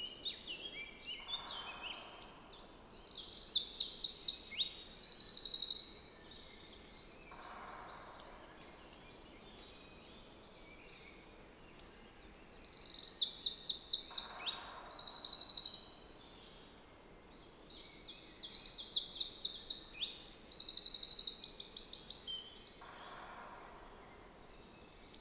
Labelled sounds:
Eurasian Wren (Troglodytes troglodytes)
- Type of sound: song